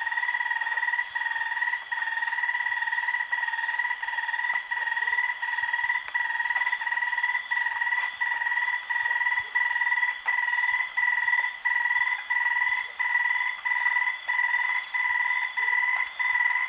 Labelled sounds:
Tatama Tapaculo (Scytalopus alvarezlopezi)
- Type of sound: song